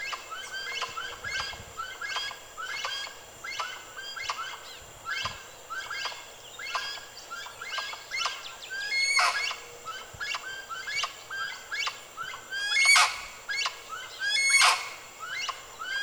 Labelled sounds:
Grey-headed Chachalaca (Ortalis cinereiceps)